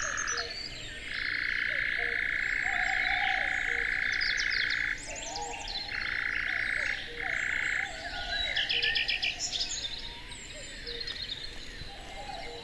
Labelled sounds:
European Nightjar (Caprimulgus europaeus)
- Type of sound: song